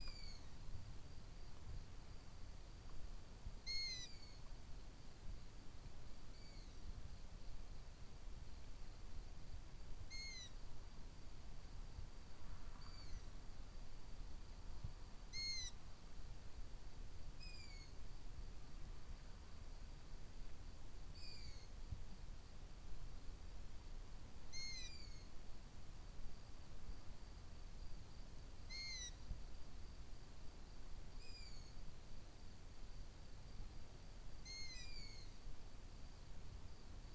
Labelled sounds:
Long-eared Owl (Asio otus)
- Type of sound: begging call
- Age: juvenile, nestling
- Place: Basalto - Clube de Campo, São Bartolomeu de Regatos, Portugal
- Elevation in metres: 140
- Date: 2023-07-10 23:11